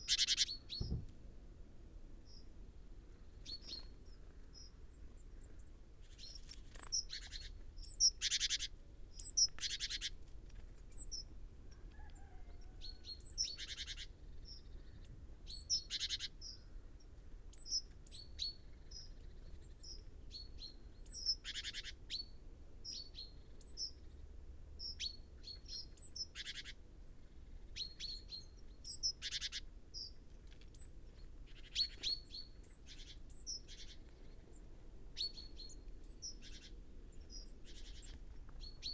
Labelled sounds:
Great Tit (Parus major)
- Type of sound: call